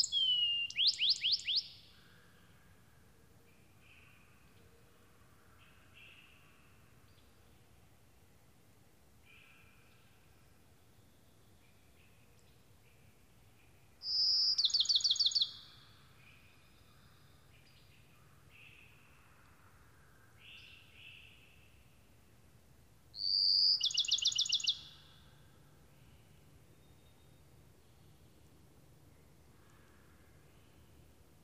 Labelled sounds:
Bachman's Sparrow (Peucaea aestivalis)
- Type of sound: song